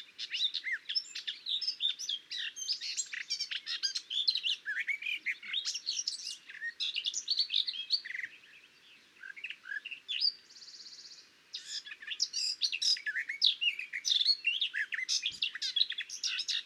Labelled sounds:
Garden Warbler (Sylvia borin)
- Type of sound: song